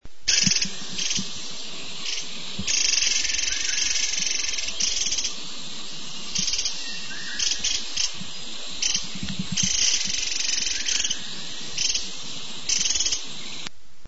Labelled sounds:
Slaty-bellied Tesia (Tesia olivea)
- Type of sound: alarm call
- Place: Doi Inthanon, Thailand